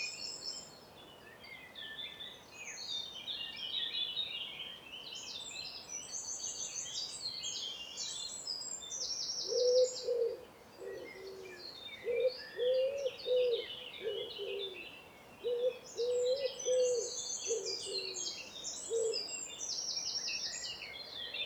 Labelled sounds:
Common Wood Pigeon (Columba palumbus)
- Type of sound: song